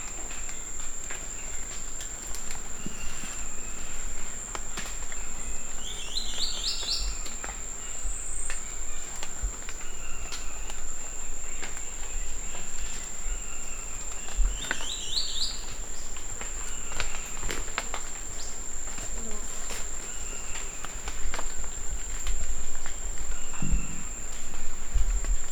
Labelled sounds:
Wedge-billed Woodcreeper (Glyphorynchus spirurus)